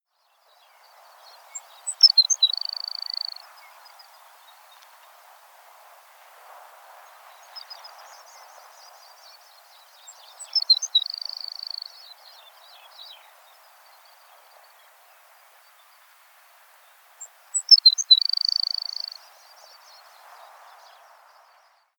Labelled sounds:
Baird's Sparrow (Centronyx bairdii)
- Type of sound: song
- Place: Wards Dam, Valley County, Montana, United States
- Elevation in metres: 900
- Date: 2015-06-22
- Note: Field Number: MT2015 JRS 23; short grass prairie